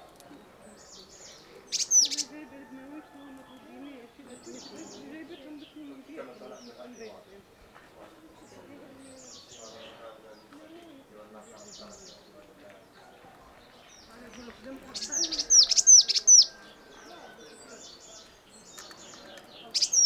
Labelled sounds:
African Blue Tit (Cyanistes teneriffae)
- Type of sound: song